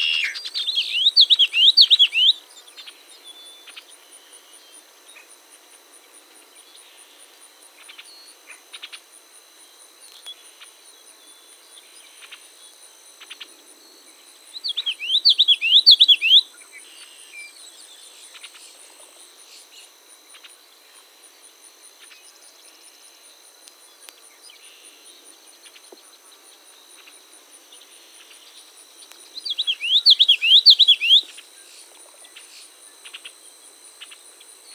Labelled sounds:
Common Yellowthroat (Geothlypis trichas)
- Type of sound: song